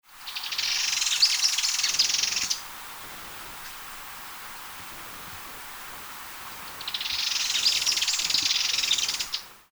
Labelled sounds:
Superciliaried Hemispingus (Thlypopsis superciliaris)
- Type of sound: song
- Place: Bogota, Quebrada la Vieja, Colombia
- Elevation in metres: 2800
- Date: 2002-12-12 08:00